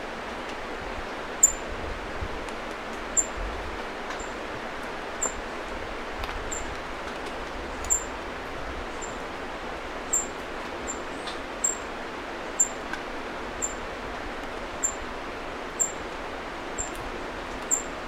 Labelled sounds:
Greater Flowerpiercer (Diglossa major)
- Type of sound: call
- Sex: female, male
- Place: Acampamento base do Monte Roraima, Venezuela
- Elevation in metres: 1900
- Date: 2017-02-04 07:00